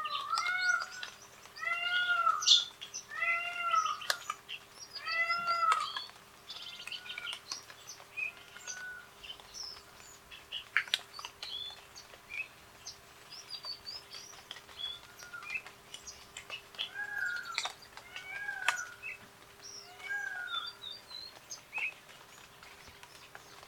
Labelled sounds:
Brown-streaked Flycatcher (Muscicapa williamsoni)
- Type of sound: subsong